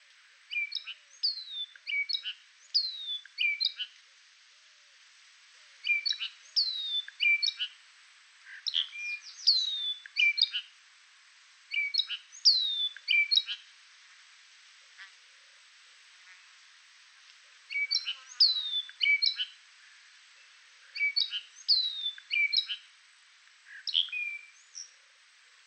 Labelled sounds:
Black Catbird (Melanoptila glabrirostris)
- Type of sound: song
- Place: San Miguel, Cozumel, Quintana Roo, Mexico
- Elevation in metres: 10
- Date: 2016-08-11 16:00